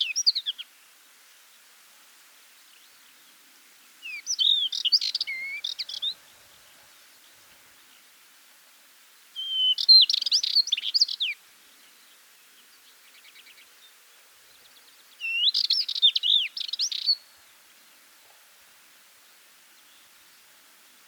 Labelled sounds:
Spectacled Warbler (Curruca conspicillata)
- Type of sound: song